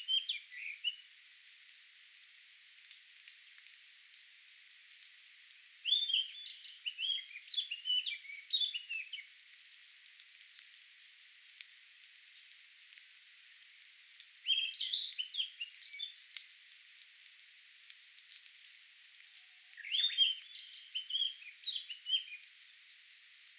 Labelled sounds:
Green-backed Flycatcher (Ficedula elisae)
- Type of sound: song